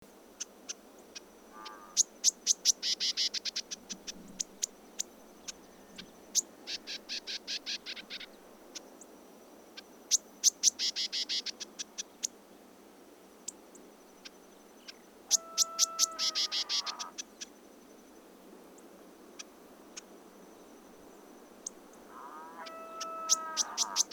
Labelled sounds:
Lesser Grass Finch (Emberizoides ypiranganus)
- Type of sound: call, song
- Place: near Praia do Cassino - Rio Grande, Rio Grande do Sul, Brazil
- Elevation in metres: 0
- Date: 2008-12-23 10:25